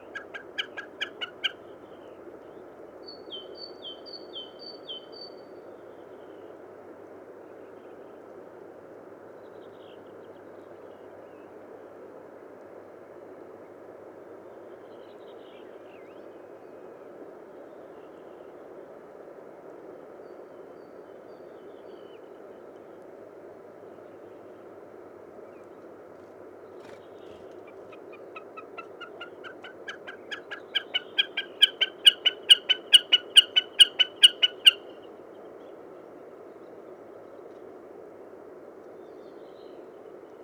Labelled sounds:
Common Snipe (Gallinago gallinago)